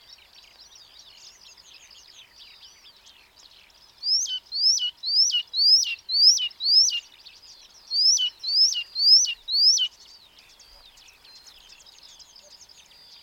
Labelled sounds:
Blyth's Reed Warbler (Acrocephalus dumetorum)
- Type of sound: song